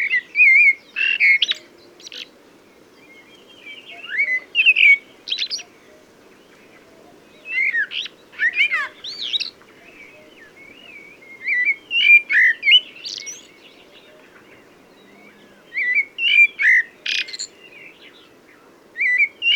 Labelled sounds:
Common Blackbird (Turdus merula)
- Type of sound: song